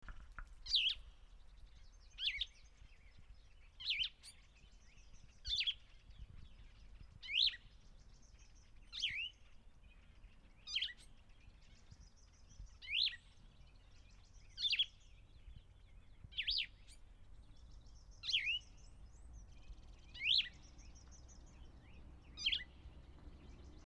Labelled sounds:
Plumbeous Vireo (Vireo plumbeus)
- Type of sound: song
- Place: Huitzo dam, Mexico
- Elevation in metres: 1600
- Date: 2006-04-15 9:30